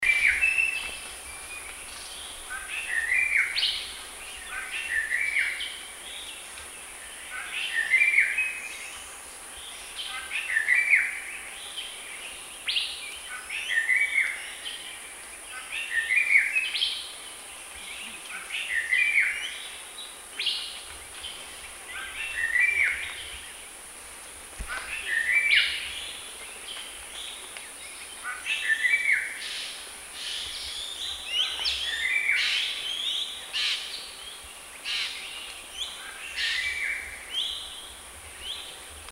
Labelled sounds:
Crow-billed Drongo (Dicrurus annectens)
- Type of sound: song
- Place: Kaeng Krachan National Park, Ban Krang, KM 15-18, Phetchaburi, Thailand
- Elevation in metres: 350
- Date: 2012-01-24